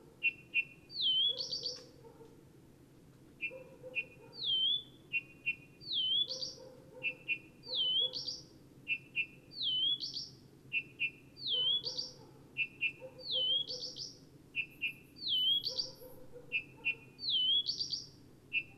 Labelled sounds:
Blyth's Reed Warbler (Acrocephalus dumetorum)
- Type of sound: song